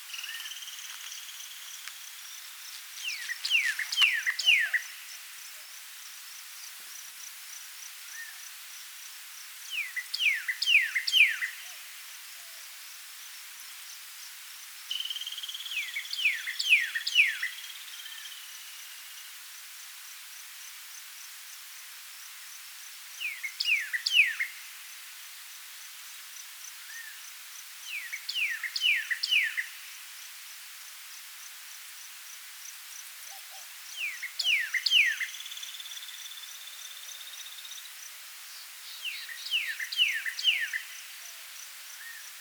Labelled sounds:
Pyrrhuloxia (Cardinalis sinuatus)
- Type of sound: song